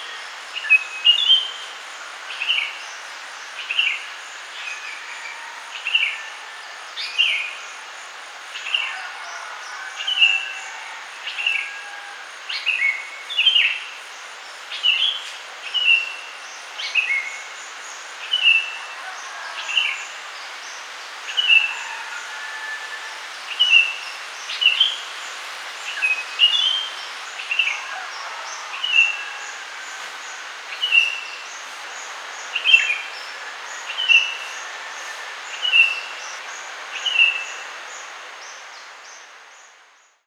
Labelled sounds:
Sooty-headed Bulbul (Pycnonotus aurigaster)
- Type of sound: song